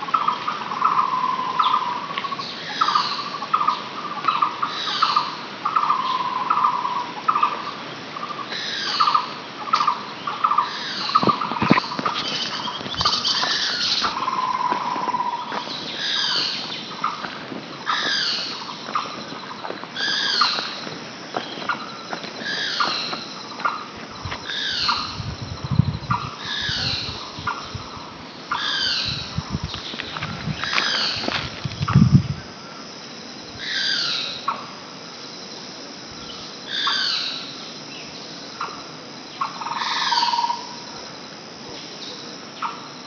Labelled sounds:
Blue-throated Barbet (Psilopogon asiaticus)
- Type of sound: song